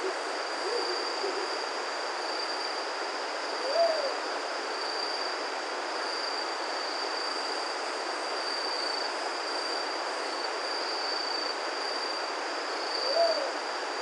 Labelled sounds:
African Wood Owl (Strix woodfordii)
- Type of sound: call